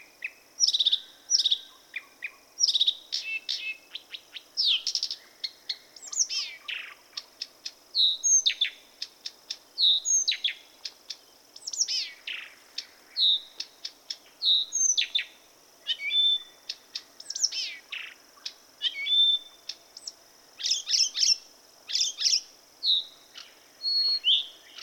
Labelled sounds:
Blyth's Reed Warbler (Acrocephalus dumetorum)